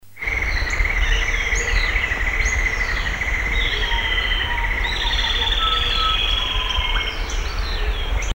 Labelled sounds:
Straight-billed Woodcreeper (Dendroplex picus)
- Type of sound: Song
- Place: Reserva Los Besotes_Vereda Los Besotes (Cerro Los Besotes), municipio Valledupar, Cesar, Colombia
- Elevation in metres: 470
- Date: 2001-05-23 10:00